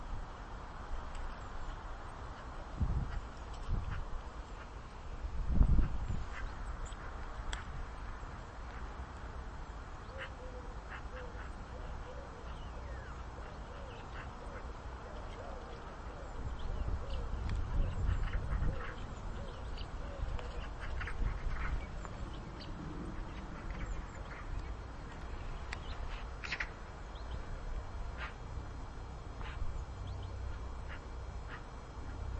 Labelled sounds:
Eurasian Magpie (Pica pica)
- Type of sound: song
- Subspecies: pica
- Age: adult
- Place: Gmina Kęty (near Kęty), Powiat oświęcimski, Małopolskie, Poland
- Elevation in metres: 280
- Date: 2022-02-16 13:27
- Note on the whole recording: I rarely hear such sounds made by Pica pica. Bird perching on a Larix tree